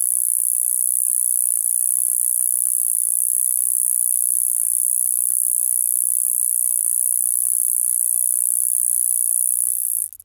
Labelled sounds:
Heath Bushcricket (Gampsocleis glabra)
- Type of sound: calling song